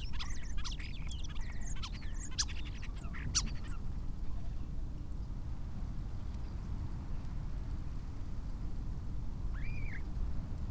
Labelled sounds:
Common Starling (Sturnus vulgaris)